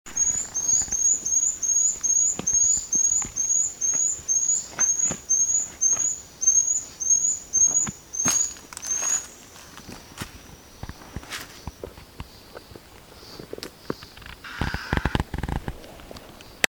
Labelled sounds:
Moustached Puffbird (Malacoptila mystacalis)
- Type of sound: song
- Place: Apia, Reserva Forestal de AguaBonita (Risaralda), Colombia
- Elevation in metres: 1780
- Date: 2012-07-24 08:54